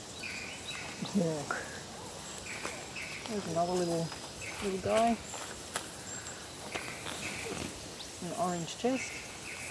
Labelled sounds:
Superb Lyrebird (Menura novaehollandiae)
- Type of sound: call
- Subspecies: victoriae
- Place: Alfred Nicholas Memorial Garden (near Sherbrooke), Yarra Ranges Shire, Victoria, Australia
- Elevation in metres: 460
- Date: 2022-12-26 13:11
- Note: in background (behind people speaking) a loud double-note call seemingly coming from tops of large trees (mountain ash) in Dandenong Ranges, though may have been merely from top of wooded hill